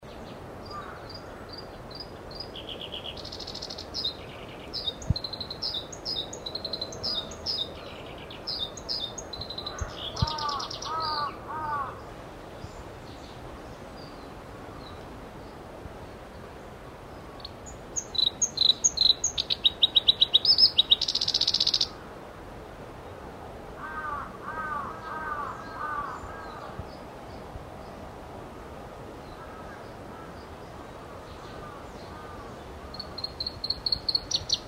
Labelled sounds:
Black-browed Reed Warbler (Acrocephalus bistrigiceps)
- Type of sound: song
- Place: Aniva, Anivskii, Sakhalin Oblast, Russian Federation
- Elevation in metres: 0
- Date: 2013-07-14 14:00